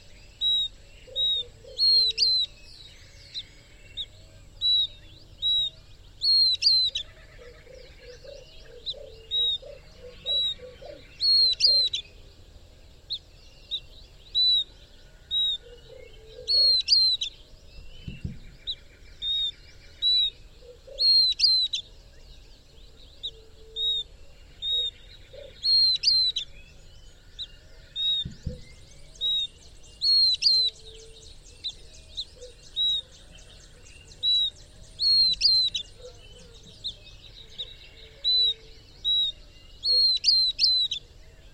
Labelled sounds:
Northern Beardless Tyrannulet (Camptostoma imberbe)
- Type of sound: song